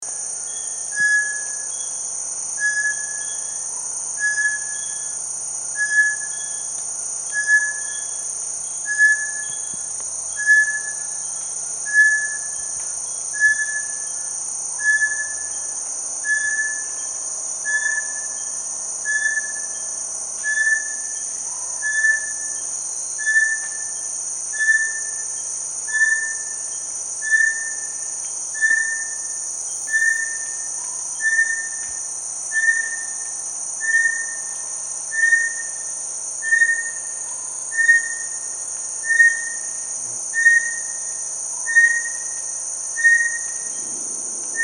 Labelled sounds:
Bartlett's Tinamou (Crypturellus bartletti)
- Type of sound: song
- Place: Rio Chandless - Parque Estadual Chandless, Manoel Urbano - Acre, Brazil
- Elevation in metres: 180
- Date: 2019-05-07 06:30